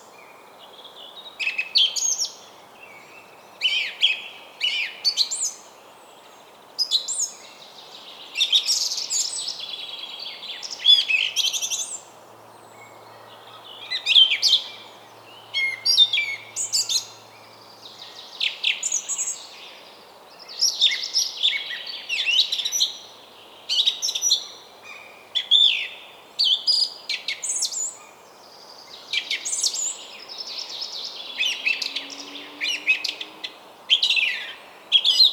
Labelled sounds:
Song Thrush (Turdus philomelos)
- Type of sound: song